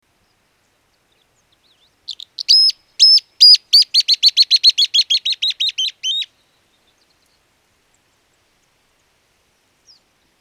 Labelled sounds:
Rock Earthcreeper (Ochetorhynchus andaecola)
- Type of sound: song
- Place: Middle Cerro Tunari, Cochabamba dept., Bolivia
- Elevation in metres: 3400
- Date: 2013-08-21 09:30
- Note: natural vocalization; song from a single bird perched in the lower branches of a large polylepis tree in an open polylepis stand